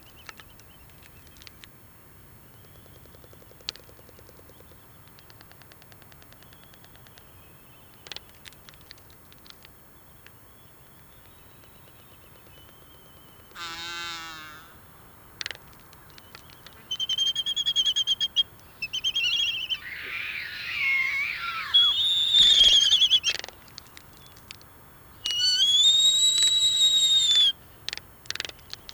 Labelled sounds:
Laysan Albatross (Phoebastria immutabilis)
- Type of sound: call